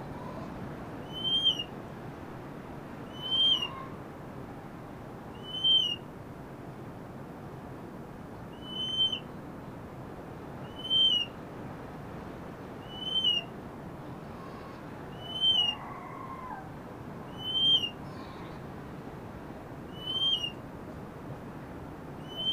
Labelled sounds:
Black-bellied Storm Petrel (Fregetta tropica)
- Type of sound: song